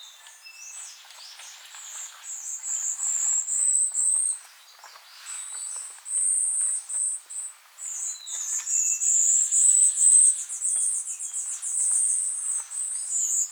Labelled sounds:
Tanager Finch (Oreothraupis arremonops)
- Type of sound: song